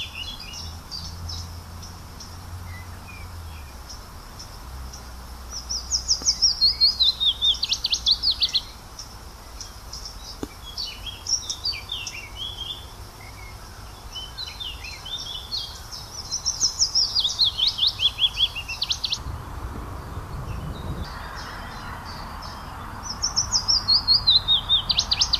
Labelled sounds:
Willow Warbler (Phylloscopus trochilus)
- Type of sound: song